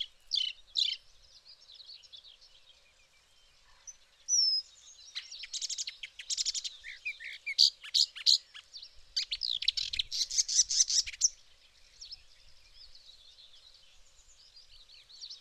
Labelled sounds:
Marsh Warbler (Acrocephalus palustris)
- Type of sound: song